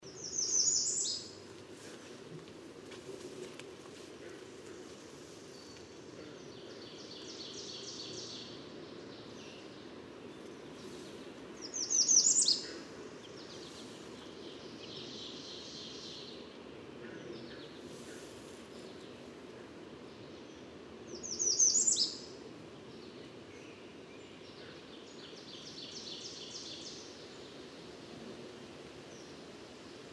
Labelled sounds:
American Redstart (Setophaga ruticilla)
- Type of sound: call, song
- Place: Caroline (near Brooktondale), Tompkins County, New York, United States
- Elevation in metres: 550
- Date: 2019-06-11 6:40